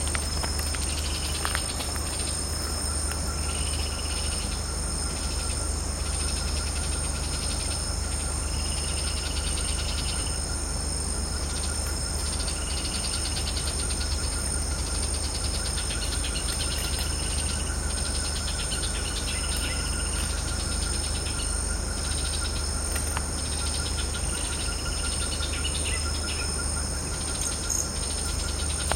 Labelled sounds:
Plain Greenbul (Eurillas curvirostris)
- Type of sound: alarm call, call
- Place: Sempaka Remnant Forest Malabo, Equatorial Guinea
- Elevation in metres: 60
- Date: 2016-10-26 17:00
- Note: appears to be alarm call